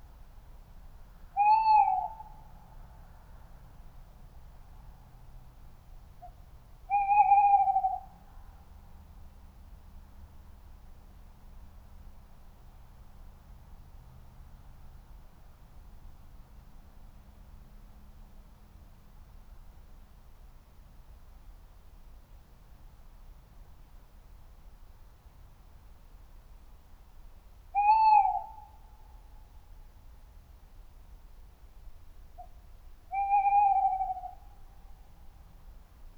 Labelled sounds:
Tawny Owl (Strix aluco)
- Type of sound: song
- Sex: male
- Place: Arrondissement de Marche-en-Famenne (near Tenneville), Luxembourg, Wallonia, Belgium
- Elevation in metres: 500
- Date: 2024-03-16 22:00
- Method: in the hand